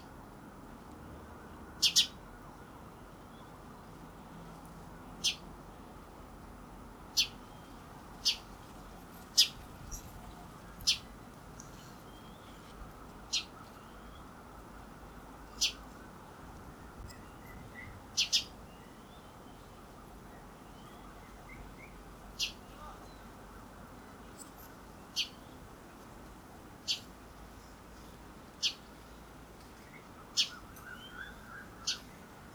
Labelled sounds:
House Sparrow (Passer domesticus)
- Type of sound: call